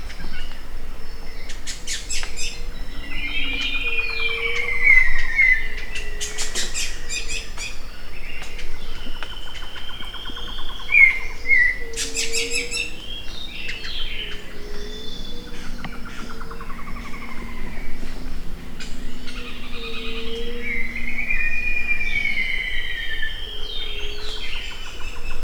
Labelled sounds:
Ivory-billed Woodcreeper (Xiphorhynchus flavigaster)
- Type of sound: song